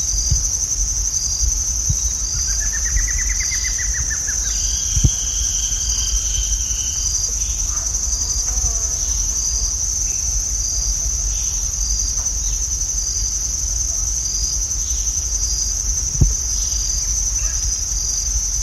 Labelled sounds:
Large-billed Antwren (Herpsilochmus longirostris)
- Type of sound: song